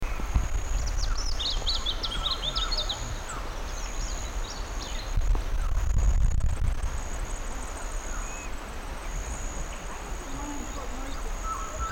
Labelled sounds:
Black Berrypecker (Melanocharis nigra)
- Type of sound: song
- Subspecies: unicolor
- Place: Boana, Morobe Province, Papua New Guinea
- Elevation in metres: 890
- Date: 1996-08-17
- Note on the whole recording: Reference: NG6-7: 16:00-17:20